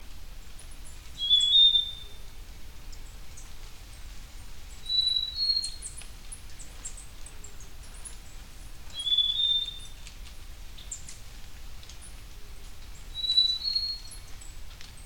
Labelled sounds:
Slaty-backed Nightingale-Thrush (Catharus fuscater)
- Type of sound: song
- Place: Guaramacal NP, Trujillo, Venezuela
- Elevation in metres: 1600
- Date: 1992-10-11
- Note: ID certainty 100%. (Archiv. tape 3 side A track 30 seq. A)